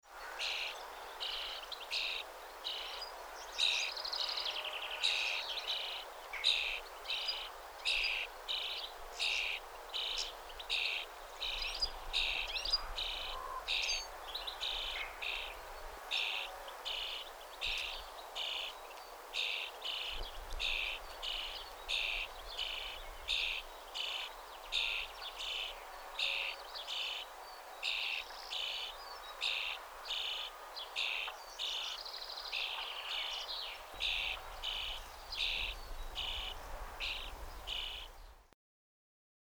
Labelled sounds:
Common Starling (Sturnus vulgaris)
- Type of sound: begging call
- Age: nestling
- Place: Gmina Chorzele (near Budki), przasnyski, mazowieckie, Poland
- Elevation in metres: 120
- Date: 2017-05-10 15:30